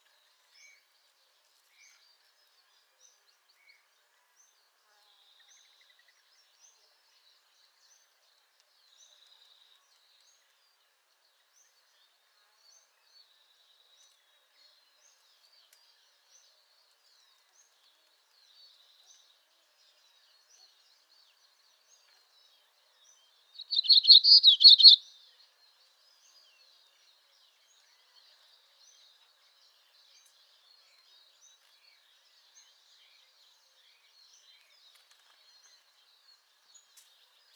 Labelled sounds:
Black-throated Grey Warbler (Setophaga nigrescens)
- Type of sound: song